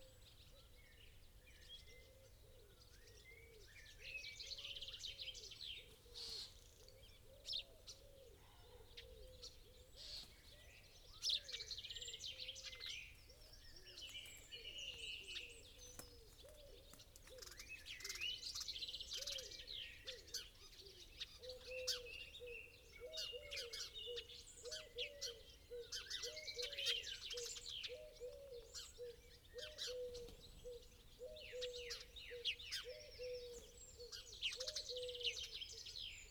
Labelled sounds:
House Sparrow (Passer domesticus)
- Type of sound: call